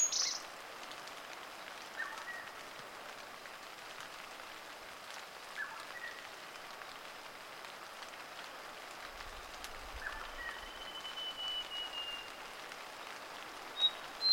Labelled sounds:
Lesser Shortwing (Brachypteryx leucophris)
- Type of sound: song